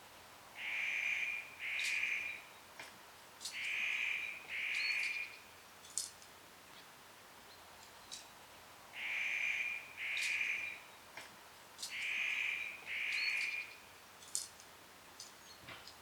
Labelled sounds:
Spotted Nutcracker (Nucifraga caryocatactes)
- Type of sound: call
- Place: Molveno, Provincia di Trento, Trentino-Alto Adige, Italy
- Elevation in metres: 850
- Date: 2019-09-14 07:58
- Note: heard at bottom of a hillside with pine forest